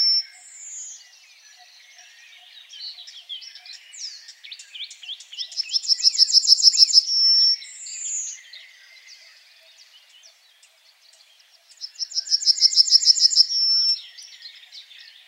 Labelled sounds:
Yellowhammer (Emberiza citrinella)
- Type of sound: song